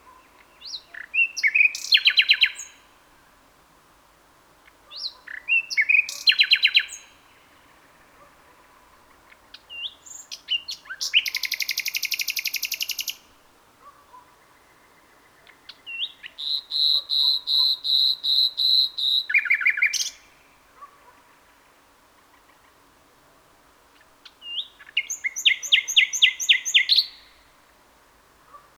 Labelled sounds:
Common Nightingale (Luscinia megarhynchos)
- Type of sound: song